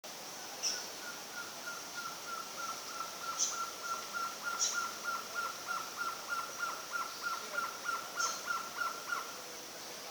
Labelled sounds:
Gartered Trogon (Trogon caligatus)
- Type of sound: song
- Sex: male
- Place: Reserva del Merendón, Sendero de la Coca Cola. San Pedro Sula, Cortés, Honduras
- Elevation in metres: 500
- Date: 2015-03-01 10:00